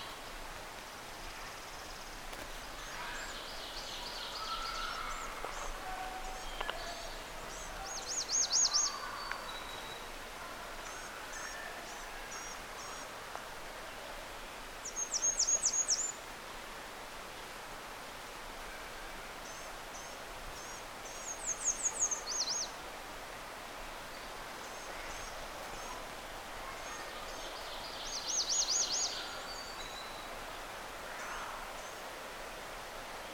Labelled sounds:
American Redstart (Setophaga ruticilla)
- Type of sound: song